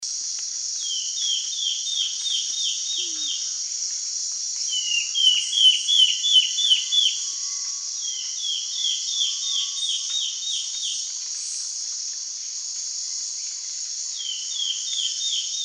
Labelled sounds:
Slate-colored Antbird (Myrmelastes schistaceus)
- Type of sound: song
- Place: Reserva Extrativista Alto Juruá. Foz do Tejo, Brazil
- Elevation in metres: 225
- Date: 1999-09-26 08:20
- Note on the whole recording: Valley bottom with stream in terra firme forest. After playback. The regular, more frequent song is the male. The closer, less frequent one is the female